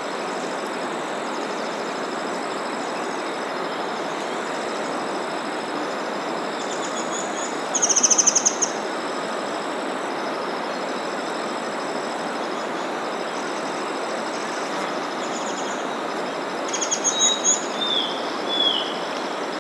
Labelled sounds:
Black-winged Cuckooshrike (Lalage melaschistos)
- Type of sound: song